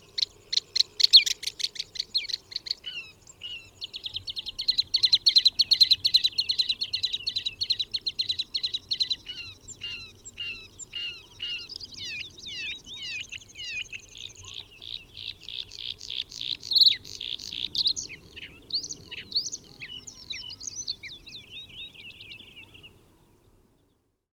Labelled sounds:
Bluethroat (Luscinia svecica)
- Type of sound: song